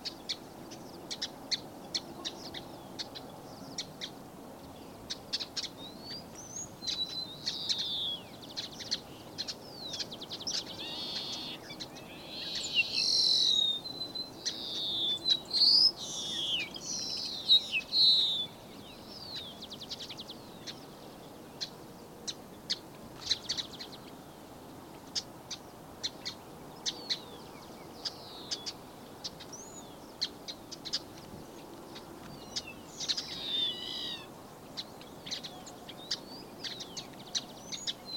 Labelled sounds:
Yellow-hooded Blackbird (Chrysomus icterocephalus)